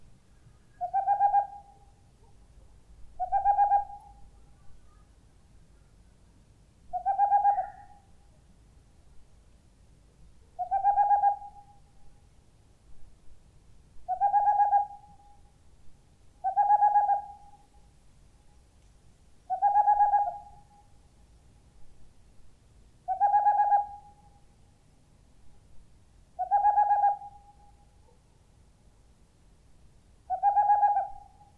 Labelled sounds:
Boreal Owl (Aegolius funereus)
- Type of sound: song
- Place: Puszcza Bydgoska, Nadleśnictwo Solec Kujawski, Kujawsko-Pomorskie, Poland
- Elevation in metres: 80
- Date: 2023-04-20 21:30